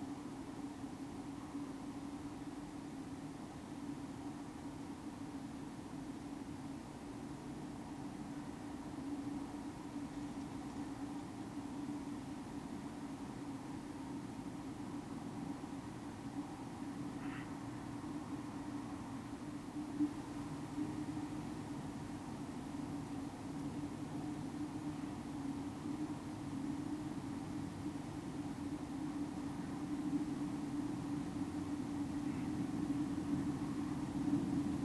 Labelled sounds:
Grey Heron (Ardea cinerea)
- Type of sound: flight call